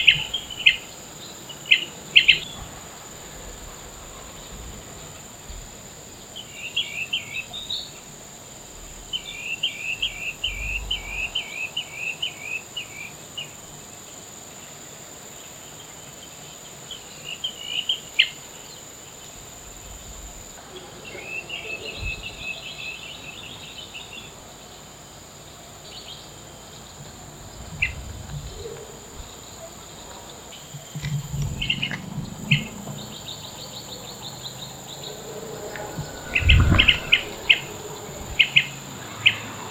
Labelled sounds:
Blue-throated Bee-eater (Merops viridis)
- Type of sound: call
- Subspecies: viridis
- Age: adult
- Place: Peninsular Malaysia (near Ipoh), Negeri Perak, Malaysia
- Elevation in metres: 130
- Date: 2020-08-17 11:00
- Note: I was watching a pair of adult Blue-throated Bee-eater doing aerial sallies to catch insects at the forest fringe. Calls are given both while perched and in the air. There is considerable variation in how calls are used and mixed. The commonest call is a fast call given singly or in a run of 2-4 notes. Wells (1999) describes it as ‘terrip-terrip’. The other call in the recording is much softer and extended (5-10 notes). Wells (1999) describes it as ‘trrurrip’. The sonograms show that these two calls are very distinctly different. The first call is a contact call while the second is more communicative, almost a ‘begging or pleading-like’ quality